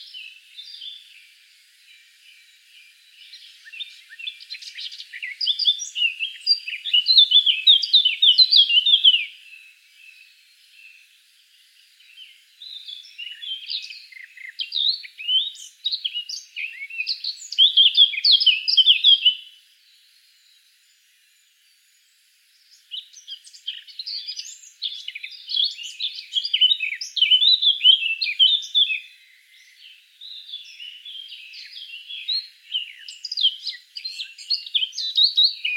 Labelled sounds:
Eurasian Blackcap (Sylvia atricapilla)
- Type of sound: song